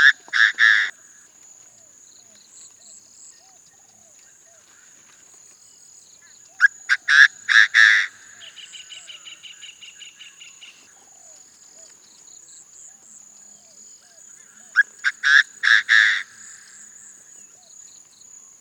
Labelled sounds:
Chinese Francolin (Francolinus pintadeanus)
- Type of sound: song